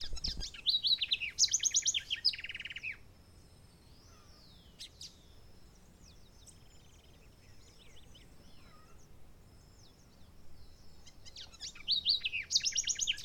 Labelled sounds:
House Wren (Troglodytes aedon)
- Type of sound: song
- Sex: female
- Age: adult
- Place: Apia, Apía, Risaralda, Colombia
- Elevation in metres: 1800
- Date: 2020-05-31 07:00